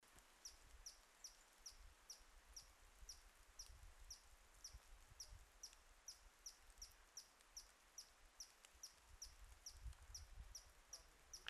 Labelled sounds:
Rivoli's Hummingbird (Eugenes fulgens)
- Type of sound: call
- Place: Madera Kubo B&B, United States
- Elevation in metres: 1500
- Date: 2017-01-14 16:30